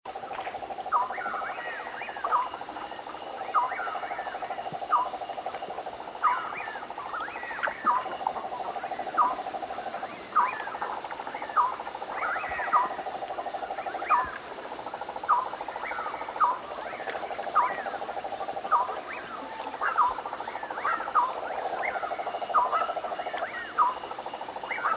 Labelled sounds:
Band-tailed Nighthawk (Nyctiprogne leucopyga)
- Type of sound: call, song
- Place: Rio Pixaim, Poconé, Mato Grosso, Brazil
- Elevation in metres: 115
- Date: 2004-07-09 18:00
- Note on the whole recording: DCB 476-11, natural and after play-back